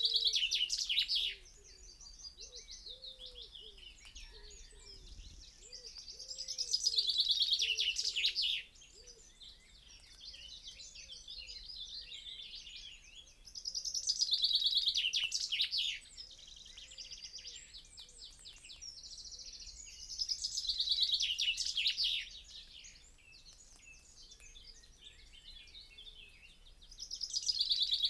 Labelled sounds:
Common Chaffinch (Fringilla coelebs)
- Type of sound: song